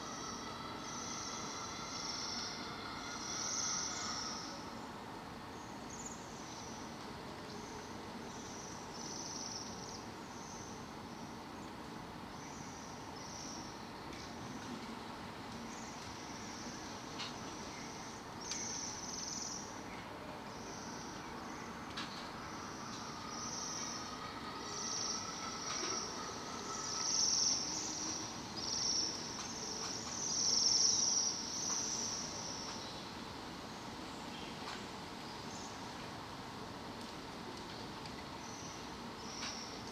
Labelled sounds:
Bohemian Waxwing (Bombycilla garrulus)